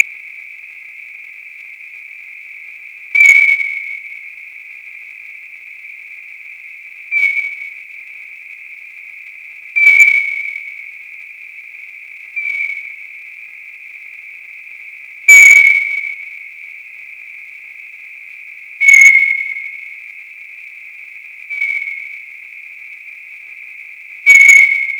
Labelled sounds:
Common Noctule (Nyctalus noctula)
- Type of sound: echolocation
- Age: adult
- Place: Yttertavlefjädern, Inloppet (Nature reserv, Umeå, Västerbotten County, Sweden
- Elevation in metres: 0
- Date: 2020-09-08 20:54
- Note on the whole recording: Recording from forest edge near were the river enters the lake. 25 m to the water. No clutter